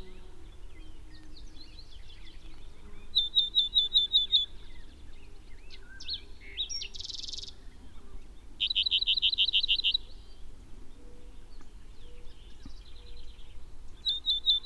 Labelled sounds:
Rock Wren (Salpinctes obsoletus)
- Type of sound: song